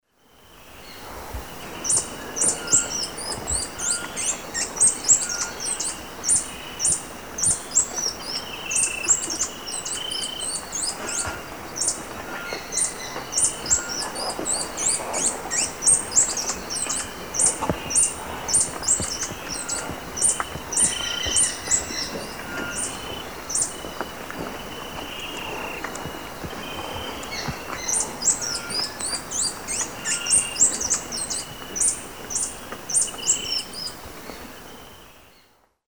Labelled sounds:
White-tipped Sicklebill (Eutoxeres aquila)
- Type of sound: song
- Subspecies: aquila
- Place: Napo: Narupa, Ecuador
- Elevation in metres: 1200
- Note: Moore et al. 2013: Bird Sounds of Ecuador DVD Perched and in flight